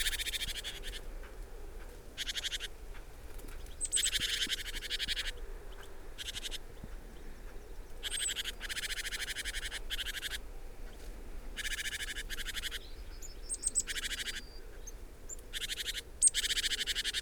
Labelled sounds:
Great Tit (Parus major)
- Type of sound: call